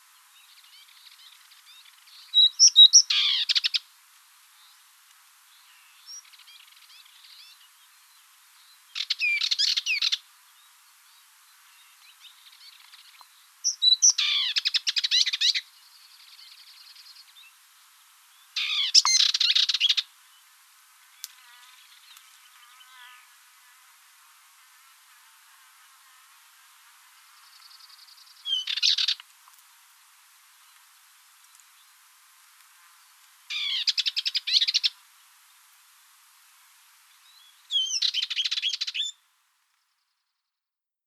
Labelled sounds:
Dartford Warbler (Curruca undata)
- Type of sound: song